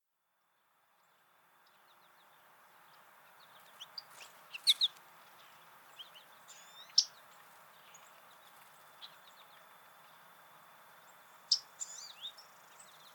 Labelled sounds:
American Goldfinch (Spinus tristis)
- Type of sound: alarm call, call
- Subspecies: tristis
- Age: adult
- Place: Skidaway Island, Chatham County, GA USA, United States
- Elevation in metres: 0
- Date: 2020-12-27 09:00
- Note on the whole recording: A small flock of 6 to 8 birds in a small tree just above recorder and microphone. The typical up-slurred zee is heard, and a contact call. There is also a single chip note not attributed to this species, and may be from ubiquitous Yellow-rumped Warblers in nearby trees